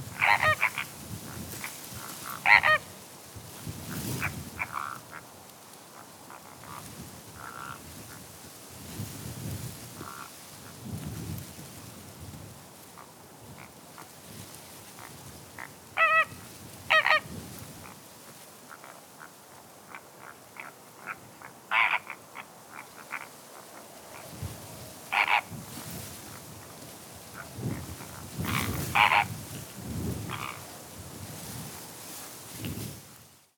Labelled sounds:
Greater Flamingo (Phoenicopterus roseus)
- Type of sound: call